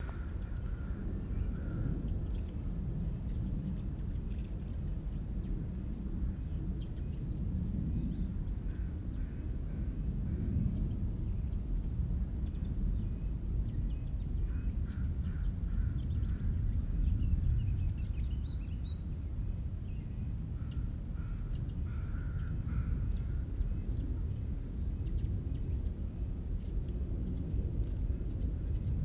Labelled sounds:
Sooty Fox Sparrow (Passerella unalaschcensis)
- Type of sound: subsong
- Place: Seward Park (near Seattle), King County, Washington, United States
- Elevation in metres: 40
- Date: 2020-03-15 08:09